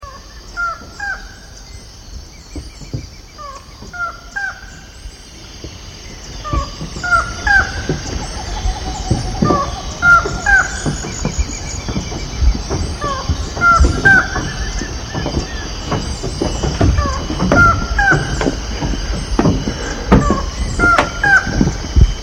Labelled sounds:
Lined Forest Falcon (Micrastur gilvicollis)
- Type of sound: call
- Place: Tiputini Biodiversity Station, Napo, Ecuador
- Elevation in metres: 240
- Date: 1999-08-11 09:00